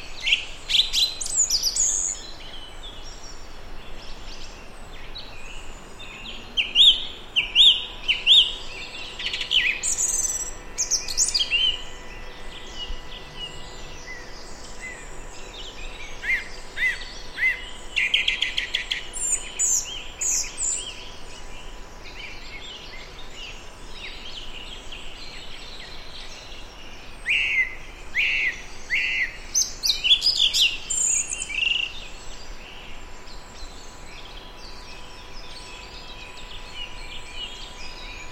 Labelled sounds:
Song Thrush (Turdus philomelos)
- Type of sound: song